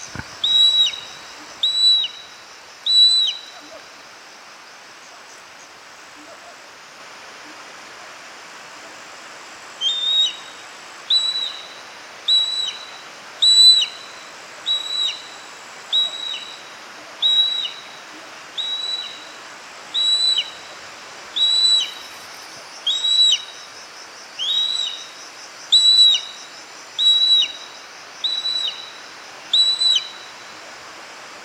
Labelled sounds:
Blyth's Hawk-Eagle (Nisaetus alboniger)
- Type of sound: call